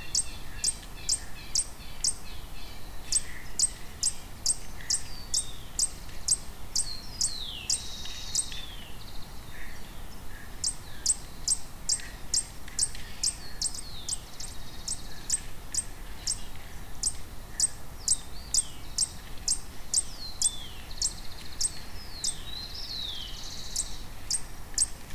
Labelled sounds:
Sparkling Violetear (Colibri coruscans)
- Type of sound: song